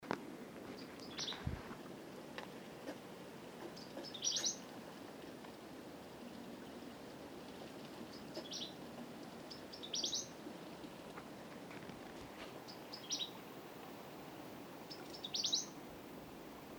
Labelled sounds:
Cabanis's Wren (Cantorchilus modestus)
- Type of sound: song
- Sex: male
- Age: adult
- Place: Alto Barrantes, Calle Varela, San Ramón, Provincia de Alajuela, Costa Rica
- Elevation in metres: 1200
- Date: 2020-02-28 15:30